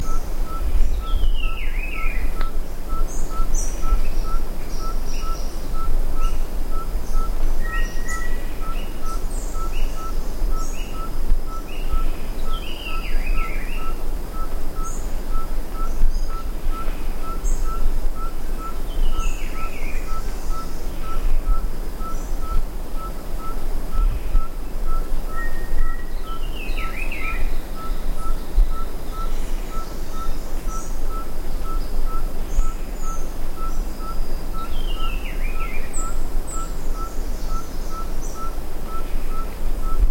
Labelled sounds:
Cloud-forest Pygmy Owl (Glaucidium nubicola)
- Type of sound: song
- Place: Mashpi Road, Pichincha, Ecuador
- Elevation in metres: 1200
- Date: 2010-07-18 07:49